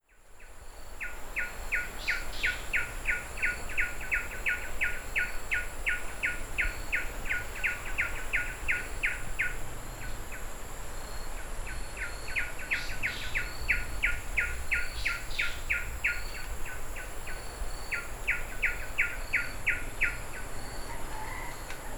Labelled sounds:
Pin-striped Tit-Babbler (Mixornis gularis)
- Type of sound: call, song
- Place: Taman Negara National Park, Pahang, Malaysia
- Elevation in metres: 110
- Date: 2022-12-21 11:30
- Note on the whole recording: Bird giving 'chopping' song in resort garden; one of several in area. Not seen